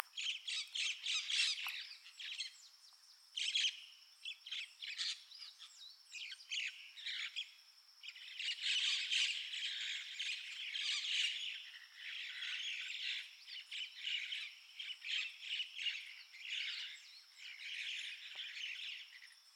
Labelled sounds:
Red-billed Parrot (Pionus sordidus)
- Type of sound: call
- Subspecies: mindoensis
- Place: Pichincha: Mindo 1275 m, Ecuador
- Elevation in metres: 1300
- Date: 2023-08-23 17:30